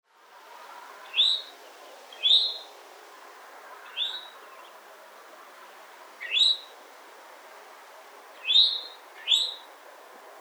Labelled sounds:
Eastern Towhee (Pipilo erythrophthalmus)
- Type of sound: call
- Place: Godmanchester, Le Haut-Saint-Laurent, Québec, Canada
- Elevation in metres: 100
- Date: 2016-06-19 07:57